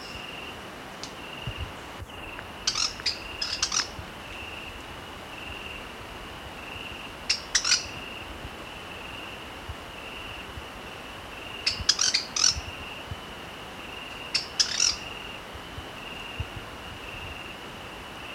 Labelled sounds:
Black-and-white Tody-Flycatcher (Poecilotriccus capitalis)
- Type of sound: call